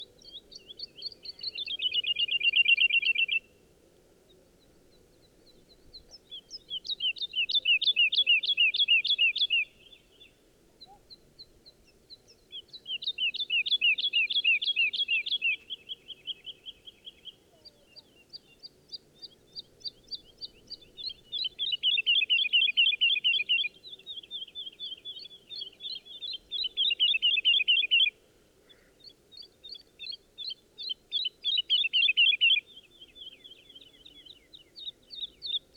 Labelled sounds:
Woodlark (Lullula arborea)
- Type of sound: song
- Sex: male
- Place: Cuges-les-Pins, Bouches-du-Rhône, Provence-Alpes-Côte d'Azur, France
- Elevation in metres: 1000
- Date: 2019-05-01 15:00